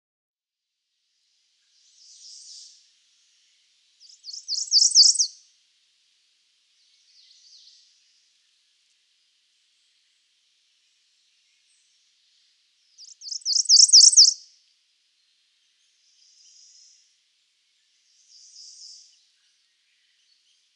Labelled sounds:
Ijima's Leaf Warbler (Phylloscopus ijimae)
- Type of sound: song
- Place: Tairo-Ike, Miyakejima, Japan
- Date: 2015-05-21 10:00